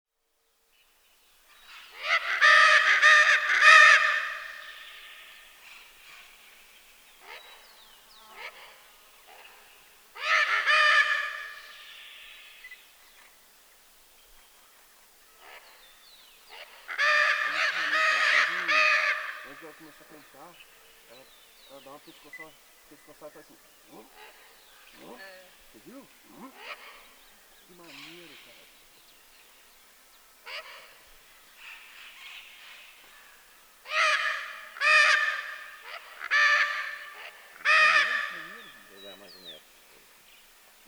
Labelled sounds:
Lear's Macaw (Anodorhynchus leari)
- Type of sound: canto
- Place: Estação Biológica de Canudos, Brazil
- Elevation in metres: 500
- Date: 2019-03-17 06:25